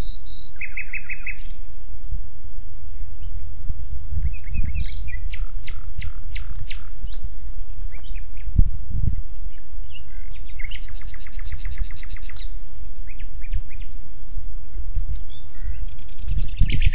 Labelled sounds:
Common Nightingale (Luscinia megarhynchos)
- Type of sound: song